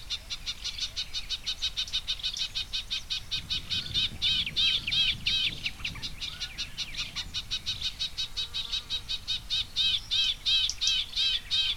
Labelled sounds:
Grey-eyed Greenlet (Hylophilus amaurocephalus)
- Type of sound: song